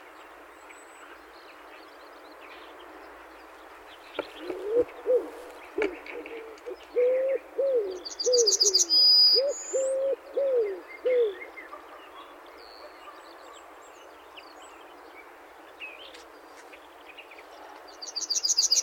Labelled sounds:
Yellowhammer (Emberiza citrinella)
- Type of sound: song